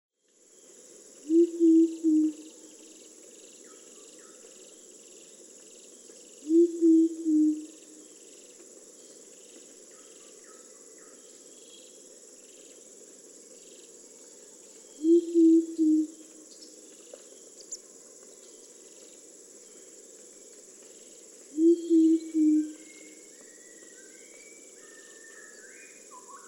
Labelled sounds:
Greater Coucal (Centropus sinensis)
- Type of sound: song
- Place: Kawag Danum, Sabah, Borneo, Malaysia
- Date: 2017-02-18 11:30